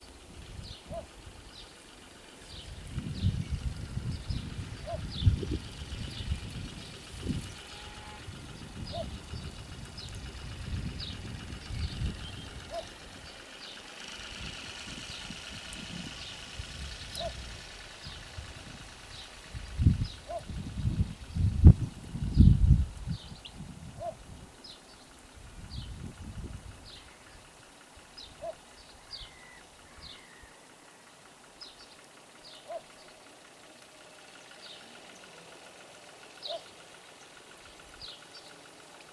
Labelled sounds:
Little Bittern (Ixobrychus minutus)
- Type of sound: song
- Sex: male
- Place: Réserve Naturelle de l' Etang de Biguglia (near Furiani), Haute-Corse, Corse, France
- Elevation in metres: 0
- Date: 2019-05-08 08:23